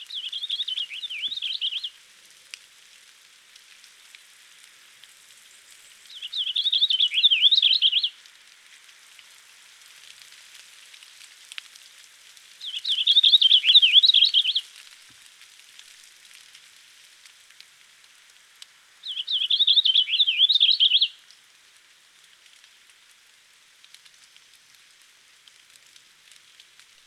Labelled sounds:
Purple Finch (Haemorhous purpureus)
- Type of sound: song